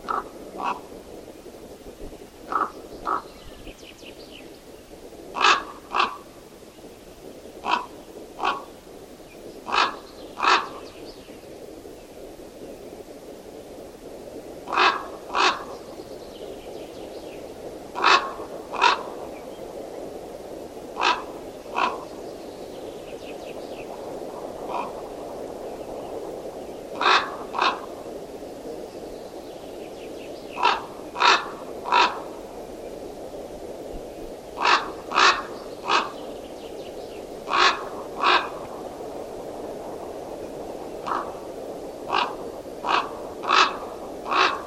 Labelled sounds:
Northern Raven (Corvus corax)
- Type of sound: call